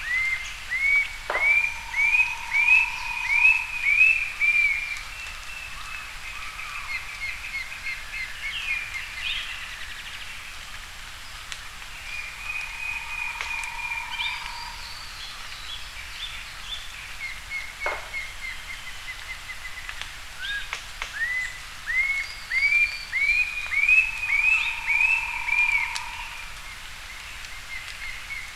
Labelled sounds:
Grey-hooded Attila (Attila rufus)